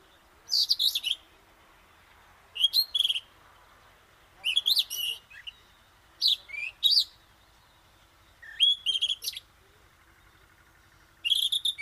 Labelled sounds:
Rufous-tailed Scrub Robin (Cercotrichas galactotes)
- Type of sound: song